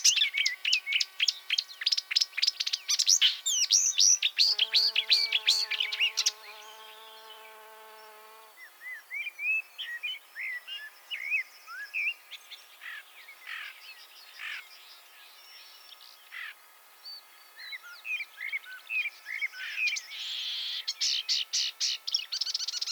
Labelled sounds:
Marsh Warbler (Acrocephalus palustris)